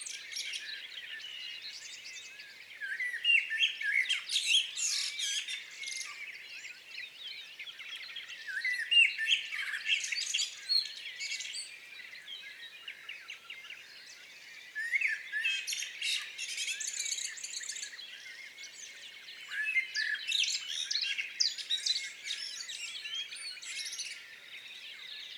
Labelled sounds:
Common Blackbird (Turdus merula)
- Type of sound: song